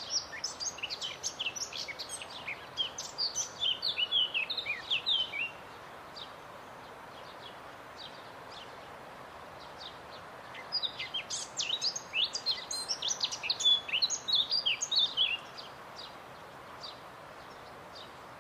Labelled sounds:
Eurasian Blackcap (Sylvia atricapilla)
- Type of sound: song